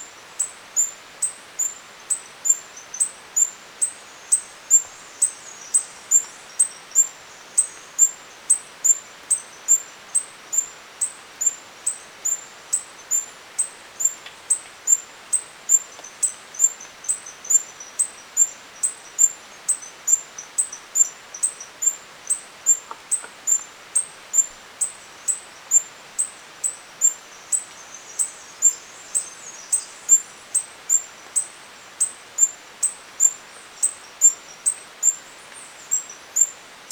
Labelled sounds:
Tawny-bellied Hermit (Phaethornis syrmatophorus)
- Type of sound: call